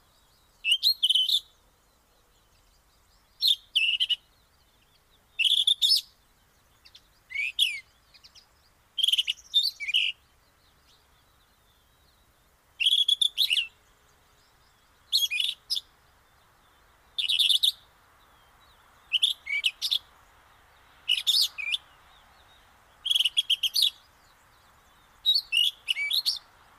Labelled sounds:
Rufous-tailed Scrub Robin (Cercotrichas galactotes)
- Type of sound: song